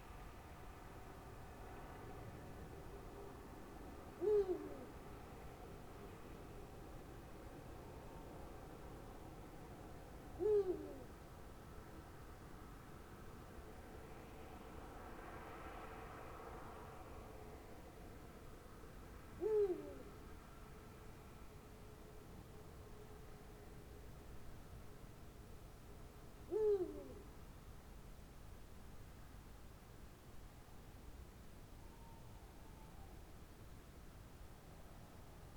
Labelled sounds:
Eurasian Eagle-Owl (Bubo bubo)
- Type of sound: song